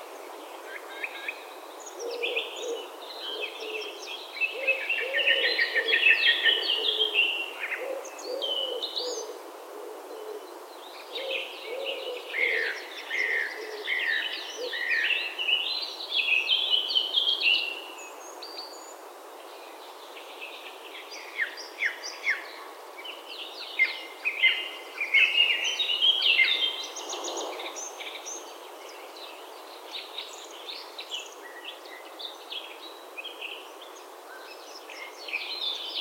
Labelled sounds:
Song Thrush (Turdus philomelos)
- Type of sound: song